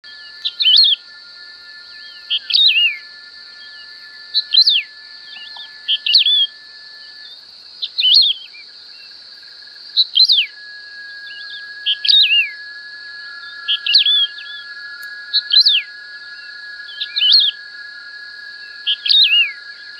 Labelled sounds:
Wedge-tailed Grass Finch (Emberizoides herbicola)
- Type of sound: song
- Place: Cristalina, Goiás, Brazil
- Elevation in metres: 1200
- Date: 2018-10-17 5:29